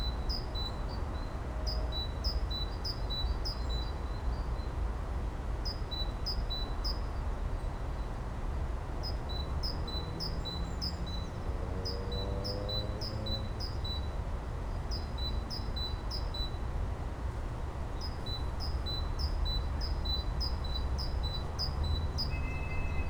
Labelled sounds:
Great Tit (Parus major)
- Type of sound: song